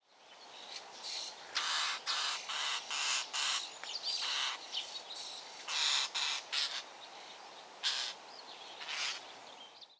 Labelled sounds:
Common Starling (Sturnus vulgaris)
- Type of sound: call
- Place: Tori, Tori Parish, Pärnu maakond, Estonia
- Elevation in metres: 20
- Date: 2023-06-25 06:00